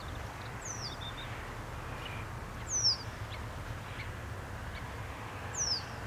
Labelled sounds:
Common Reed Bunting (Emberiza schoeniclus)
- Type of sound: flight call
- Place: Wijk bij Duurstede, Wijk bij Duurstede, Utrecht, Netherlands
- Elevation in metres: 4
- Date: 2020-10-17 13:24